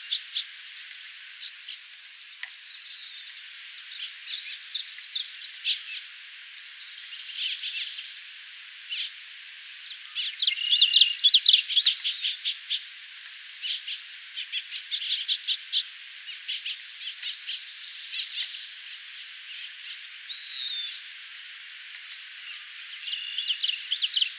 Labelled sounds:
Common Yellowthroat (Geothlypis trichas)
- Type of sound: song